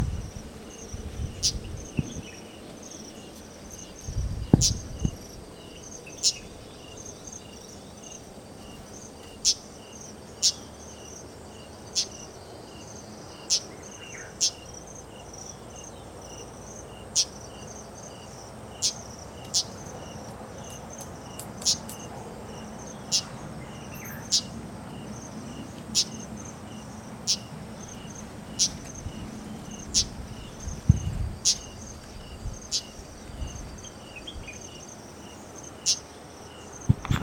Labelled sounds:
Black-winged Red Bishop (Euplectes hordeaceus)
- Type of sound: call
- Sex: male
- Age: adult
- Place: Offinso, Ashanti Region, Ghana
- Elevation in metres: 300
- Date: 2021-10-31 11:30